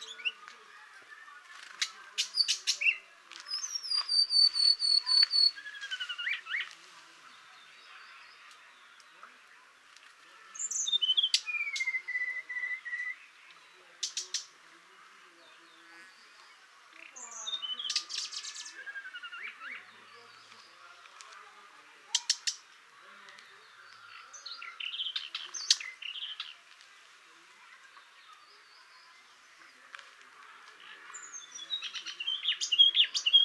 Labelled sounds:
Blue-throated Blue Flycatcher (Cyornis rubeculoides)
- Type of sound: song